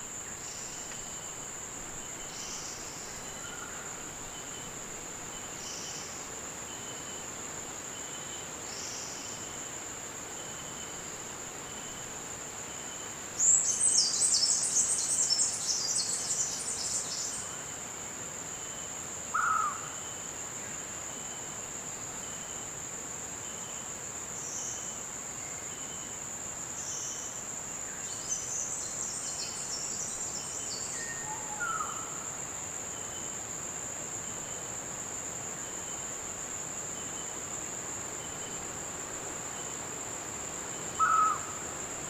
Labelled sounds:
Sao Tome Oriole (Oriolus crassirostris)
- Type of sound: song